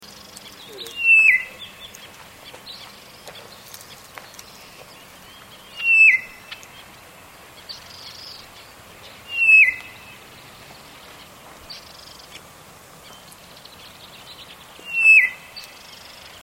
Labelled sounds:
White-tailed Shrike (Lanioturdus torquatus)
- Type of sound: call
- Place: Windhoek, Namibia
- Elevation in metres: 1670
- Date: 2009-11-10 08:11